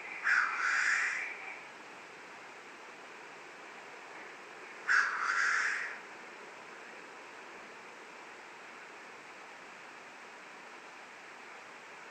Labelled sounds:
Black Grouse (Lyrurus tetrix)
- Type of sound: song